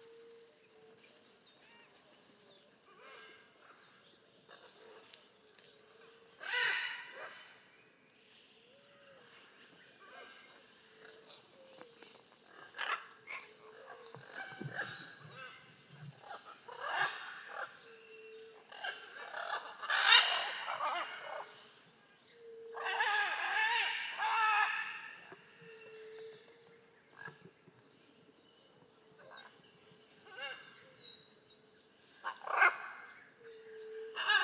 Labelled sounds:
Military Macaw (Ara militaris)
- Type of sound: call